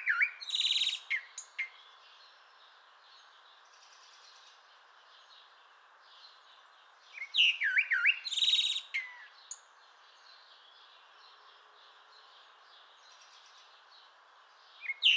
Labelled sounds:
Blue Mockingbird (Melanotis caerulescens)
- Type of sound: song